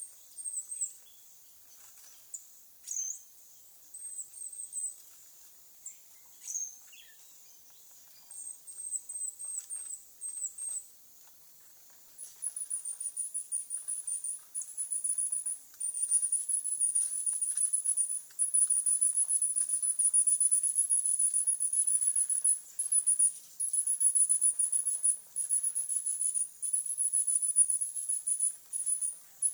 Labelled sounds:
Tufted Titmouse (Baeolophus bicolor)
- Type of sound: call